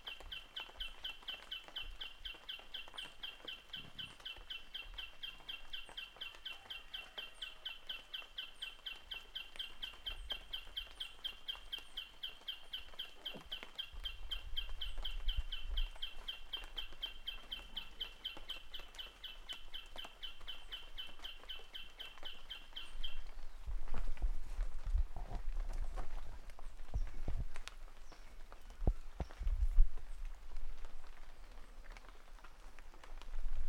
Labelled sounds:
El Oro Tapaculo (Scytalopus robbinsi)